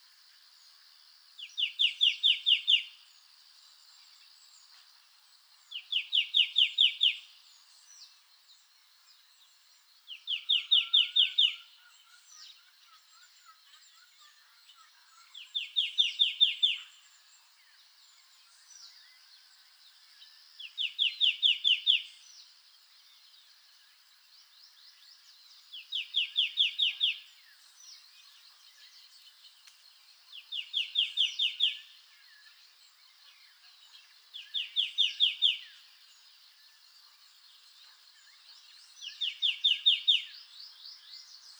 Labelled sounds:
Golden Vireo (Vireo hypochryseus)
- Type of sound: song